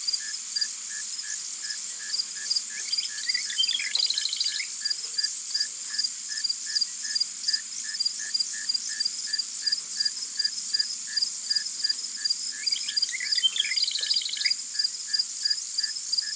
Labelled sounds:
Marsh Wren (Cistothorus palustris)
- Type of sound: song